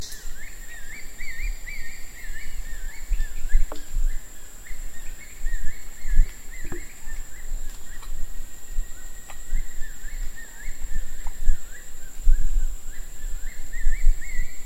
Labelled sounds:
Crowned Eagle (Stephanoaetus coronatus)
- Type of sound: song
- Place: Parc National de la Forêt de Taï, Ivory Coast
- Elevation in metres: 130
- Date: 2017-01-16 12:45